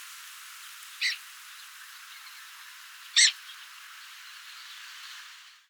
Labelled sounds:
Lesser Kestrel (Falco naumanni)
- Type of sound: flight call
- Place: Tarquinia, Provincia di Viterbo, Lazio, Italy
- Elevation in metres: 20
- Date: 2016-05-26 11:30